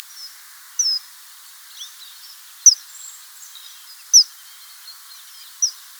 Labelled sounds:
Common Kingfisher (Alcedo atthis)
- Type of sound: call
- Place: Maashorst - Hoffmans plassen, Netherlands
- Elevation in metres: 20
- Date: 2015-03-14 08:09
- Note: Female passes by (first call) followed by a male